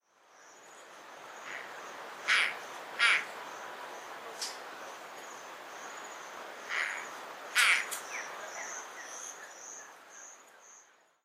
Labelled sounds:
Broad-billed Roller (Eurystomus glaucurus)
- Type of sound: call
- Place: Serrekunda, Kanifing Municipal Council, West Coast Region, Gambia
- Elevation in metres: 10
- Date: 2017-02-12 18:52